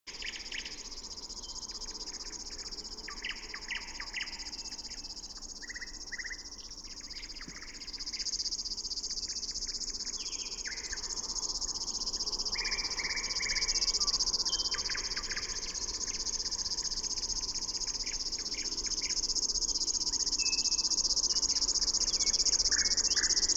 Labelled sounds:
River Warbler (Locustella fluviatilis)
- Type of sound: song
- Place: Sigtuna Municipality, Stockholm County, Sweden
- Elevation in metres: 0
- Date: 2023-06-06 00:21